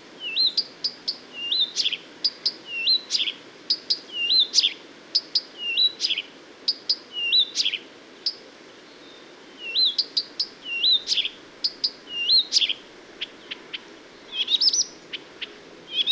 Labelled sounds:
Blyth's Reed Warbler (Acrocephalus dumetorum)
- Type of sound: song